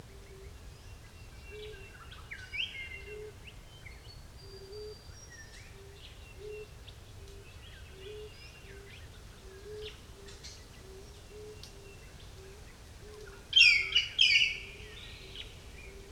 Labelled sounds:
Grey Currawong (Strepera versicolor)
- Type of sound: call
- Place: Deep Creek, Yankalilla, South Australia, Australia
- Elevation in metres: 160
- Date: 2021-11-28 06:00